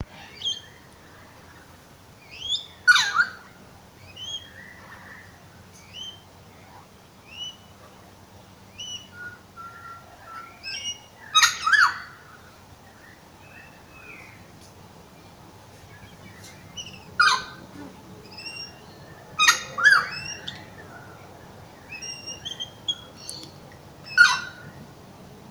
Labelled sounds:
Noisy Friarbird (Philemon corniculatus)
- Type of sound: song
- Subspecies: monachus
- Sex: male
- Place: Faulconbridge, Blue Mountains City Council, New South Wales, Australia
- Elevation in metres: 480
- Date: 2018-11-17 11:35
- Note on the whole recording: I was on the ground, it was in a maple? tree near the street in a front yard, although I didn't see it amongst the foliage. I have heard it before in this location. Continues from XC443097